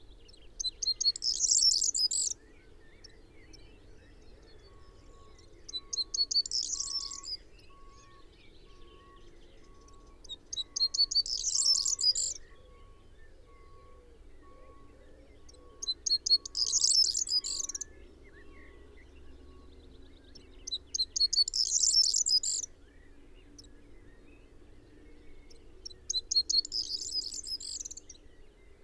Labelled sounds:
Corn Bunting (Emberiza calandra)
- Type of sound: song